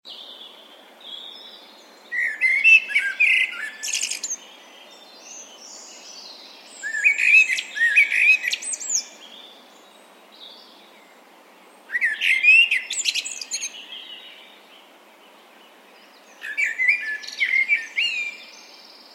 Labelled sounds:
Common Blackbird (Turdus merula)
- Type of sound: song
- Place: Northaw, Herts, United Kingdom
- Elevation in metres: 100
- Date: 2010-04-02 08:00